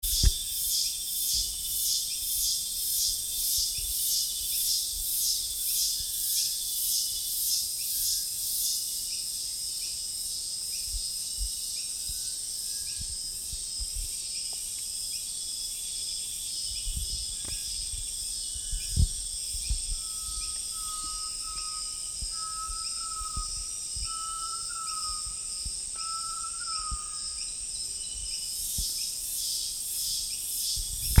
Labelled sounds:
Great Tinamou (Tinamus major)
- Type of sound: subsong
- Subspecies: peruvianus
- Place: La Macarena, Meta, Colombia
- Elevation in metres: 280
- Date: 2021-05-13 18:30